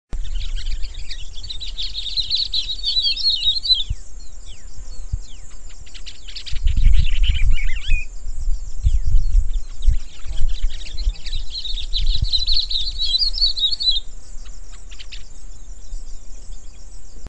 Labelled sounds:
Slender-billed Babbler (Argya longirostris)
- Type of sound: song
- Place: Manas National Park, Assam, India
- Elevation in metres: 60
- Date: 2017-03-15 15:29